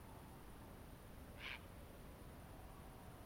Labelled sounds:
Grey Heron (Ardea cinerea)
- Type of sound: nocturnal flight call
- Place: Espirat, Puy-de-Dôme, Auvergne-Rhône-Alpes, France
- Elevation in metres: 340
- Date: 2019-08-29 23:30